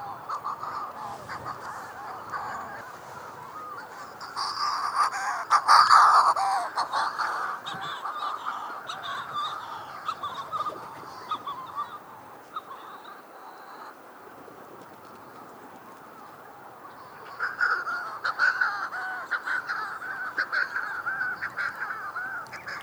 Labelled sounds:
Manx Shearwater (Puffinus puffinus)
- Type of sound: Night flight calling